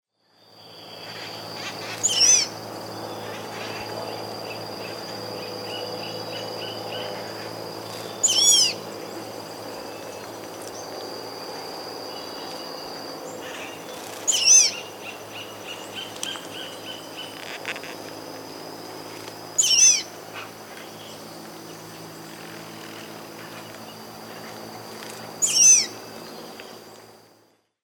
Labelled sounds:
Bay-headed Tanager (Tangara gyrola)
- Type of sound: call
- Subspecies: nupera
- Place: El Oro: Reserva Buenaventura 9 km WNW Piñas, Ecuador
- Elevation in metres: 900